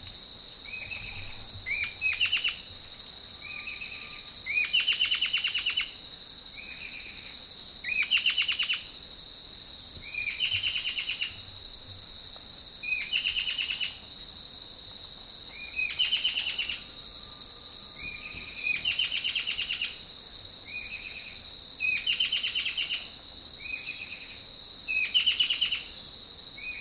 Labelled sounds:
Imeri Warbling Antbird (Hypocnemis flavescens)